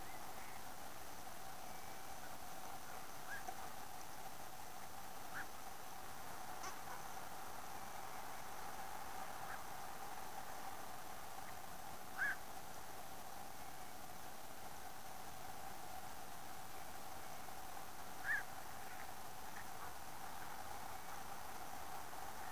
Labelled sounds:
Black-crowned Night Heron (Nycticorax nycticorax)
- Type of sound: call, flight call
- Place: Tacumshin Lake (East End), County Wexford, Ireland
- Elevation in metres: 0
- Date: 2023-08-24 21:30